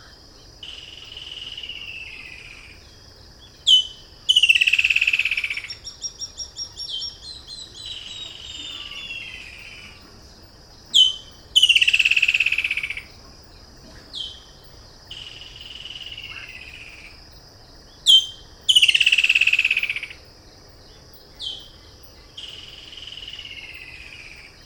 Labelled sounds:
Woodland Kingfisher (Halcyon senegalensis)
- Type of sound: song